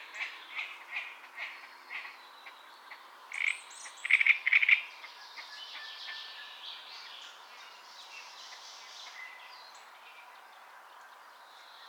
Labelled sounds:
Great Reed Warbler (Acrocephalus arundinaceus)